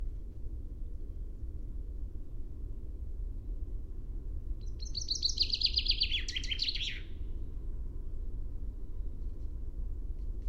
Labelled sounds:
Common Chaffinch (Fringilla coelebs)
- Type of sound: song
- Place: Tyresta National Park, Sweden
- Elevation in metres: 20
- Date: 2012-03-26
- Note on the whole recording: A probable adult bird judging from it plumage